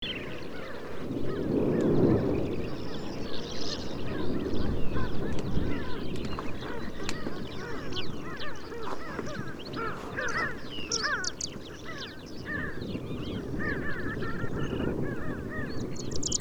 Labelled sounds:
Pin-tailed Sandgrouse (Pterocles alchata)
- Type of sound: flight call
- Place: Tajo - Salor (near Monroy), Cáceres, Extremadura, Spain
- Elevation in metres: 420
- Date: 2012-03-26 08:30